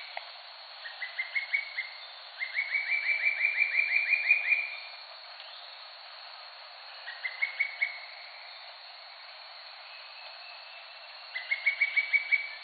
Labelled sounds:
White-eyed Attila (Attila bolivianus)
- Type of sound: song